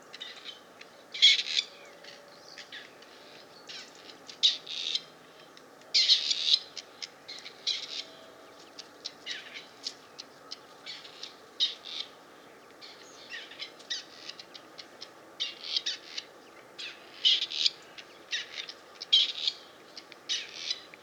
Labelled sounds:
Grey Partridge (Perdix perdix)